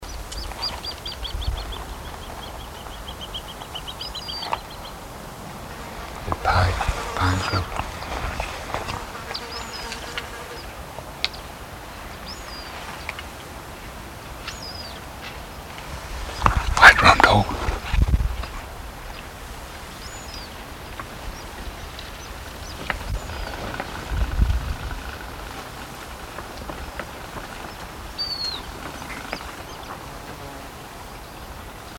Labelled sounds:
White-rumped Hawk (Parabuteo leucorrhous)
- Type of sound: flight call
- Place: Zamora-Chinchipe: Reserva Tapichalaca, Ecuador
- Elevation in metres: 2600
- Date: 2005-09-06 15:00
- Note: Display call of a soaring pair. Upper montane forest